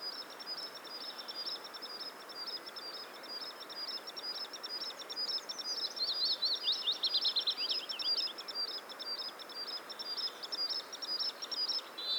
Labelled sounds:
Bluethroat (Luscinia svecica)
- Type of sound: song